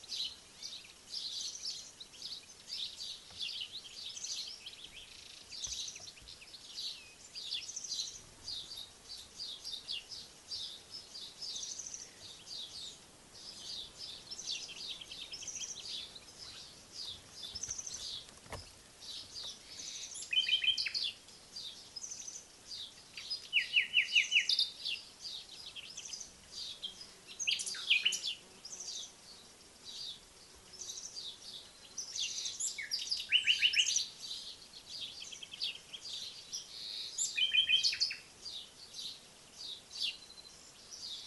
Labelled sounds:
House Sparrow (Passer domesticus)